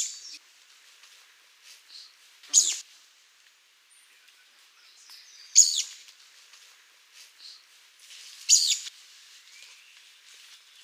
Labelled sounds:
Scaly-throated Foliage-gleaner (Anabacerthia variegaticeps)
- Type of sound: call